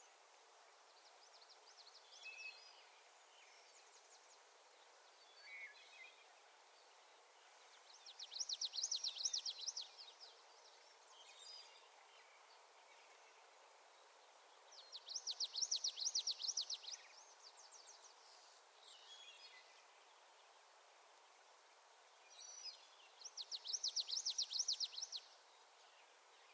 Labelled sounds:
Hooded Yellowthroat (Geothlypis nelsoni)